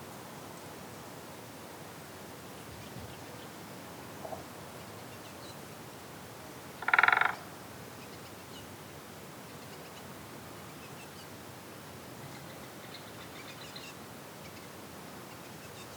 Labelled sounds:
Great Spotted Woodpecker (Dendrocopos major)
- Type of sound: drumming